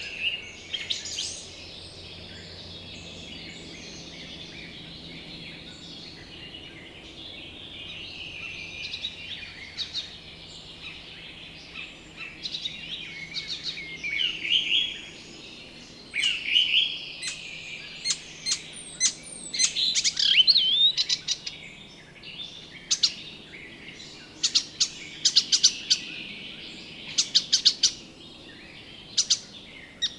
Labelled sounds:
Icterine Warbler (Hippolais icterina)